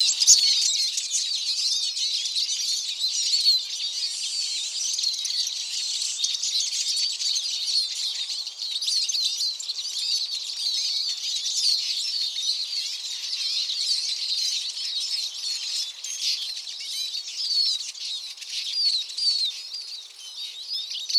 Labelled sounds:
Eurasian Siskin (Spinus spinus)
- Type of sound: call, song
- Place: Włodawa (near Żłobek), włodawski, lubelskie, Poland
- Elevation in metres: 160
- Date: 2019-03-21 09:00